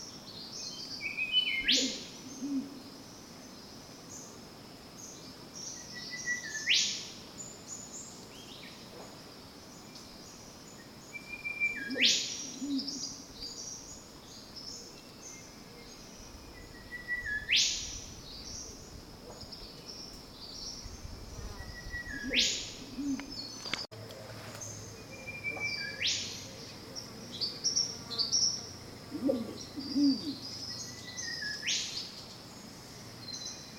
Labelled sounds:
Wompoo Fruit Dove (Ptilinopus magnificus)
- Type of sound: song
- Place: Mount Glorious, Moreton Bay Region, Queensland, Australia
- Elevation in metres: 650
- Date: 2021-12-17 11:00